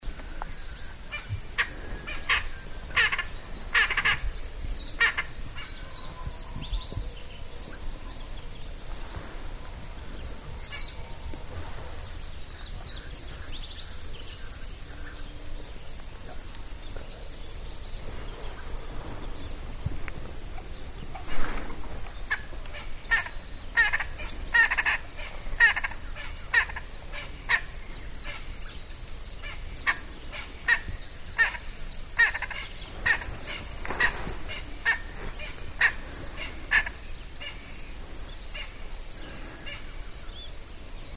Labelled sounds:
Chestnut-naped Spurfowl (Pternistis castaneicollis)
- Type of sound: call
- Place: Dinsho Park Headquarters, Ethiopia
- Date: 2009-10-18 07:00